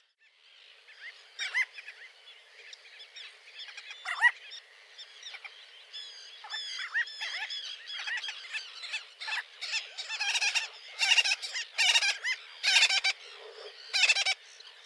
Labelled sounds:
Gull-billed Tern (Gelochelidon nilotica)